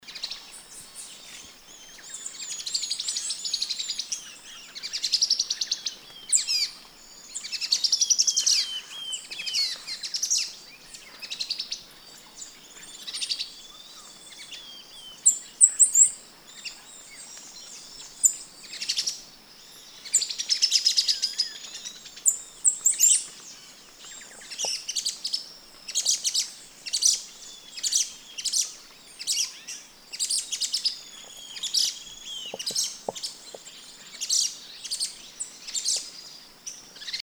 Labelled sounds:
Olive-green Tanager (Orthogonys chloricterus)
- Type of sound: canto
- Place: Núcleo Caboclos - PETAR, Apiai-SP, São Paulo, Brazil
- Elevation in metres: 830
- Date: 2017-03-23 07:30